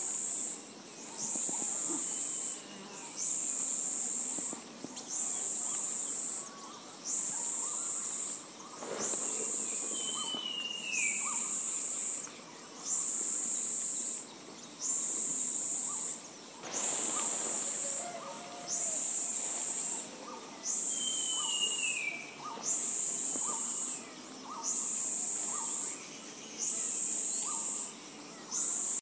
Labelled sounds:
Grey Sibia (Heterophasia gracilis)
- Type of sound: call